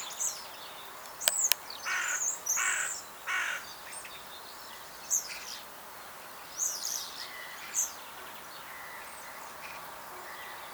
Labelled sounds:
Common Starling (Sturnus vulgaris)